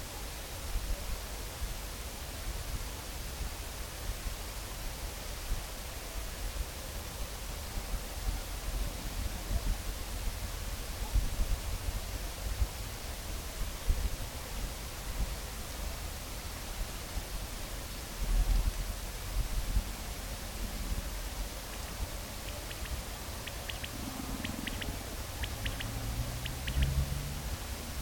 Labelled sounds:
Common Quail (Coturnix coturnix)